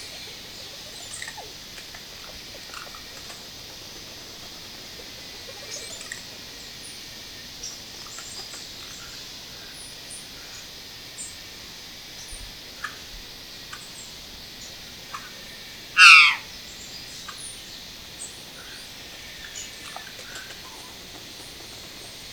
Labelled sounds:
Curl-crested Jay (Cyanocorax cristatellus)
- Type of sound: call